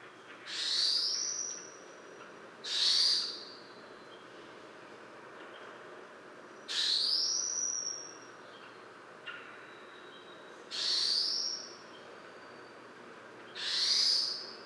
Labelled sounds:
Taiwan Whistling Thrush (Myophonus insularis)
- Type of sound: call